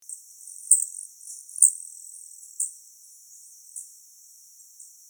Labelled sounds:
Mountain Velvetbreast (Lafresnaya lafresnayi)
- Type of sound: call
- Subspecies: saul
- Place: Guango Lodge, Napo, Ecuador
- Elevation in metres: 1600
- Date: 2008-01-11 16:20
- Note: calls from a male at a feeder; river and road noise filtered out